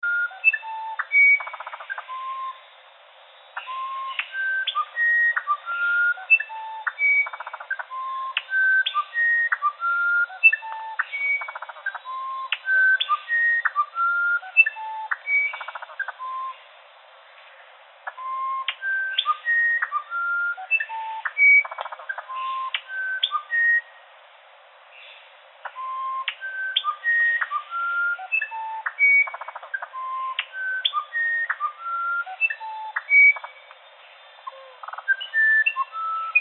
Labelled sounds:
Musician Wren (Cyphorhinus arada)
- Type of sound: song
- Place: Los Amigos research station, Peru
- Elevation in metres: 260
- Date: 2015-04-27 09:00